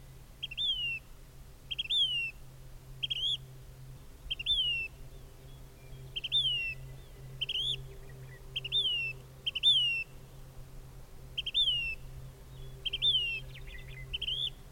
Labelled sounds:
Say's Phoebe (Sayornis saya)
- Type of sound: song
- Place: Lewis & Clark Caverns State Park, United States
- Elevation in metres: 1600
- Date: 2013-05-03 09:00
- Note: Two intervals shortened to eliminate some bad mic noise. Open campground area. scattered trees. Perched 10 feet up in small cottonwood